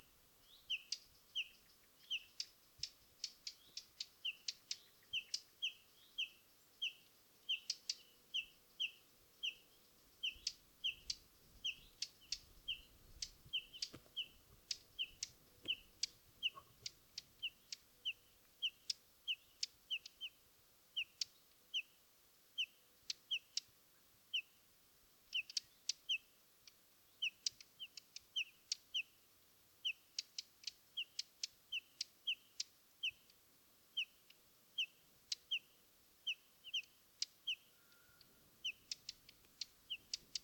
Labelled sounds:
Whinchat (Saxicola rubetra)
- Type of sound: alarm call
- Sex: male
- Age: adult
- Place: Viborg, Viborg Municipality, Central Denmark Region, Denmark
- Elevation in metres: 40
- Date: 2020-07-23 08:33